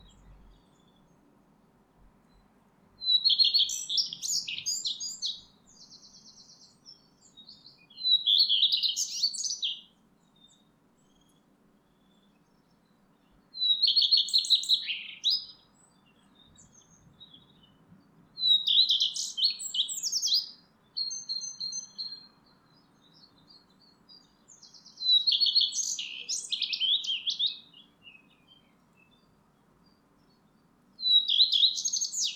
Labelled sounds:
Common Redstart (Phoenicurus phoenicurus)
- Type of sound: song
- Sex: male
- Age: adult
- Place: Wernsdorf, Waldeck (near Königs Wusterhausen), Brandenburg, Germany
- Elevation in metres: 40
- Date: 2023-06-12 07:30